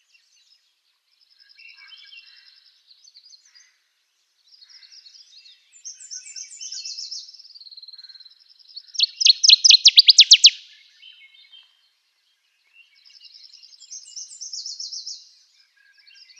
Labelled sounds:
Northern Waterthrush (Parkesia noveboracensis)
- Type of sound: song